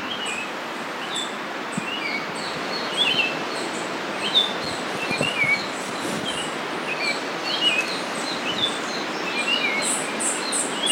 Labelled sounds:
Buff-throated Saltator (Saltator maximus)
- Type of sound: song